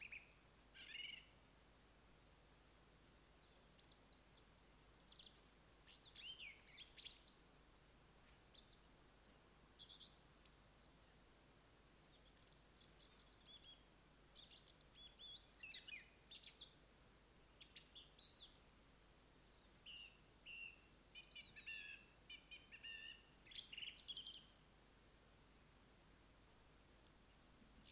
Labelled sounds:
Song Thrush (Turdus philomelos)
- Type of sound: song